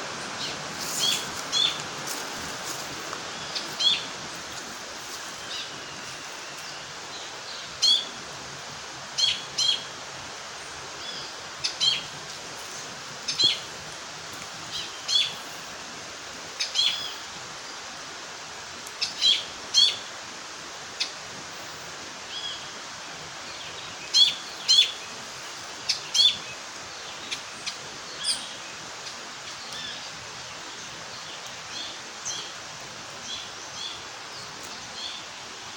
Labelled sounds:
Red-crowned Ant Tanager (Habia rubica)
- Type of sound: call
- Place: El Valle de Antón, Coclé Province, Panama
- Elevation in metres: 600
- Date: 2020-10-04 08:02
- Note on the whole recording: Creek in background